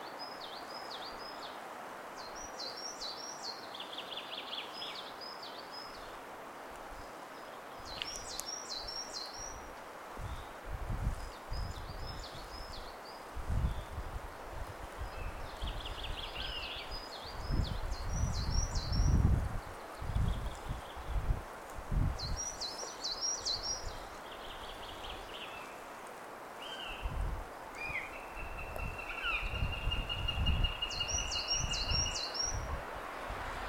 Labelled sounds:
Eurasian Sparrowhawk (Accipiter nisus)